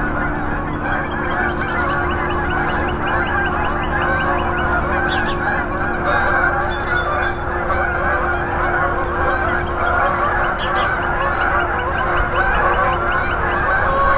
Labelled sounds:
Canada Goose (Branta canadensis)
- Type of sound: flight call